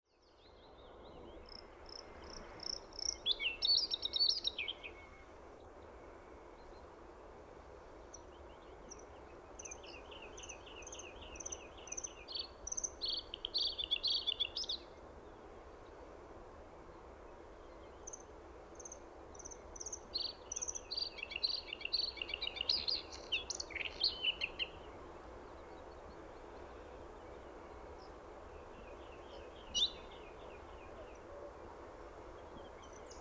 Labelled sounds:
Bluethroat (Luscinia svecica)
- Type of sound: song
- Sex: male
- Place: Tynset, Hedmark, Norway
- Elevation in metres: 950
- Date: 2014-05-29 07:00
- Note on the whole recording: Background noise from the river Ya